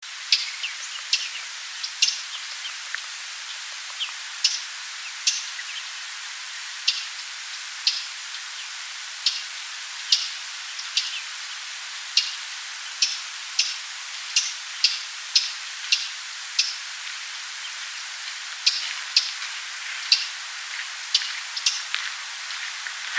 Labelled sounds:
Sooty Fox Sparrow (Passerella unalaschcensis)
- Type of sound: call
- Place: William Finley NWR Headquarters, Benton County, Oregon, United States
- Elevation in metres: 100
- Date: 2016-12-30 12:10